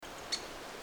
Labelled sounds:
Freckle-breasted Woodpecker (Dendrocopos analis)
- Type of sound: single note
- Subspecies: longipennis
- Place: Andong Bor Community Forest, Oddar Meanchey Province, Cambodia
- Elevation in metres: 65
- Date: 2010-11-08 08:30
- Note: 95% confident - bird was in a mixed bird flock. Sounds very similar to sympatric Grey-capped Pygmy but slightly lower pitched